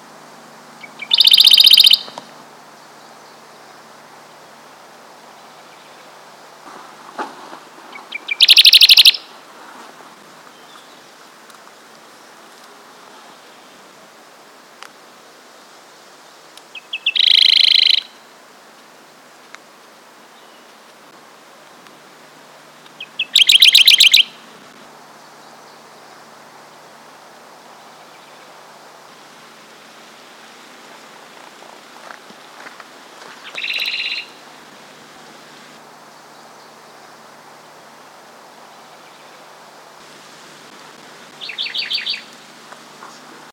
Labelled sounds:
Radde's Warbler (Phylloscopus schwarzi)
- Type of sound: song